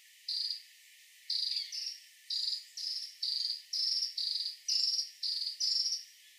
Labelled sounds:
Common Tody-Flycatcher (Todirostrum cinereum)
- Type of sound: duet, song
- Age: adult
- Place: Jaboticabal, São Paulo, Brazil
- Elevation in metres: 600
- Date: 2022-08-21 09:38